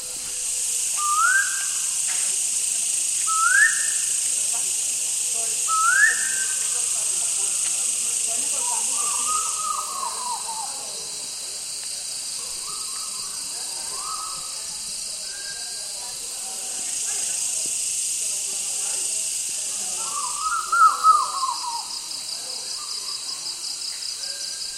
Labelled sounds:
Black-billed Koel (Eudynamys melanorhynchus)
- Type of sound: call, song
- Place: Bogani Nani Wartabone National Park, Sulawesi, Indonesia
- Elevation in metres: 360
- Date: 2013-09-22 18:00